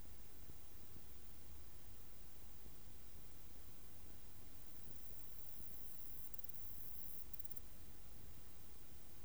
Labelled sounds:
Blackish Meadow Katydid (Conocephalus semivittatus)
- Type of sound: calling song
- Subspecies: semivittatus
- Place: New South Wales, Sydney, Australia
- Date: 1983-02-05 19:00